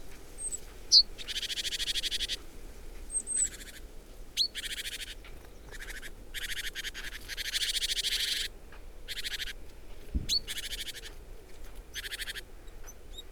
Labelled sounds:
Great Tit (Parus major)
- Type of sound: call